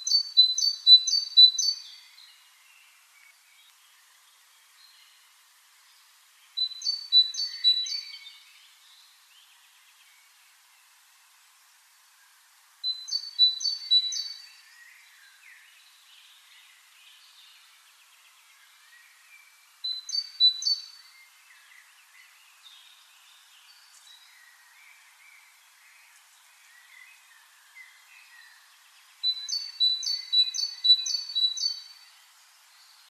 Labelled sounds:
Great Tit (Parus major)
- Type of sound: song